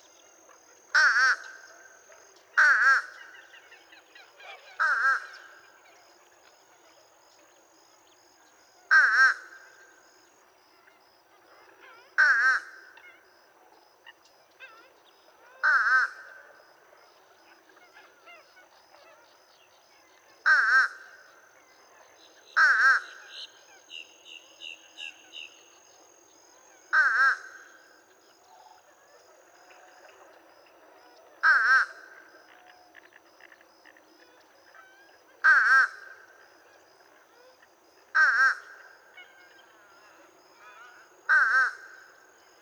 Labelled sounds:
Fish Crow (Corvus ossifragus)
- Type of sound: call